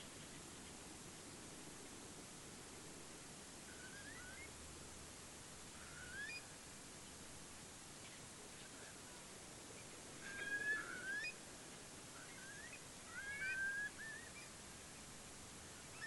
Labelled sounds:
Eurasian Curlew (Numenius arquata)
- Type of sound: nocturnal flight call
- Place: Ballycotton, County Cork, Ireland
- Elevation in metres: 0
- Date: 2022-08-07 02:00